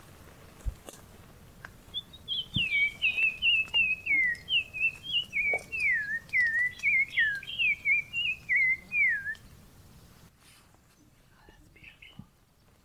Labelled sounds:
Black-crowned Tchagra (Tchagra senegalus)
- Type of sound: song
- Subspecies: cucullatus
- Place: Province de Chtouka Ait Baha, Souss Massa, Morocco
- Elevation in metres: 0
- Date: 2018-11-12 10:00